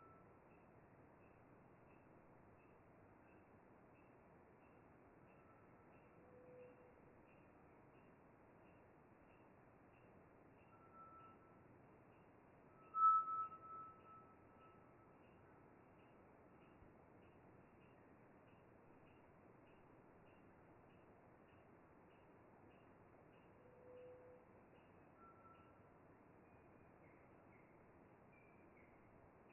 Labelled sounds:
Solitary Tinamou (Tinamus solitarius)
- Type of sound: call